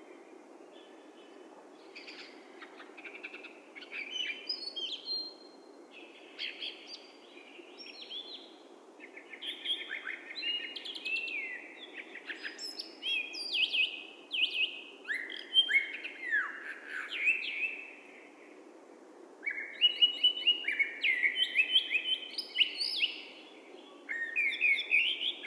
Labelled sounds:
Chinese Blackbird (Turdus mandarinus)
- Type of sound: dawn song